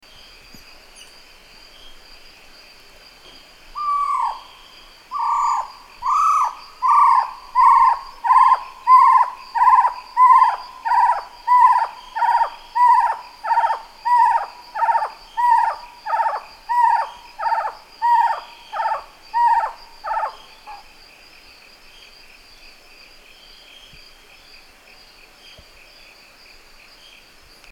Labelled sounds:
African Barred Owlet (Glaucidium capense)
- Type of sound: song
- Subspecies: ngamiense
- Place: Dzalamyama, near Forest Lodge, Central Region, Malawi
- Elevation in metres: 1200
- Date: 2015-11-27 05:14